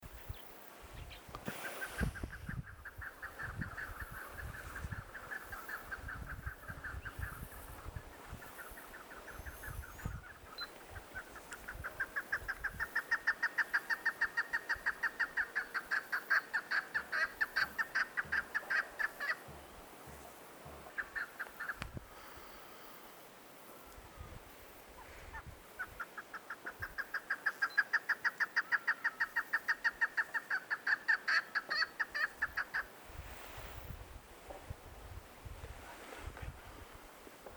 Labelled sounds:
Chukar Partridge (Alectoris chukar)
- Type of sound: call
- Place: Sharai Koti, Shimla, Himachal Pradesh, India
- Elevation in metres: 2900
- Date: 2014-11-05 10:00
- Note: An individual calling from atop a cliff. Probably in response to other individuals which were calling downhill